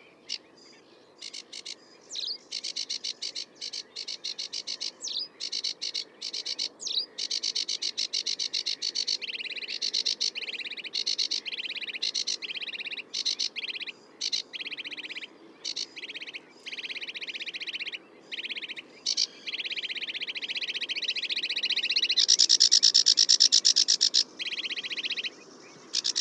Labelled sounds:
Sedge Warbler (Acrocephalus schoenobaenus)
- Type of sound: song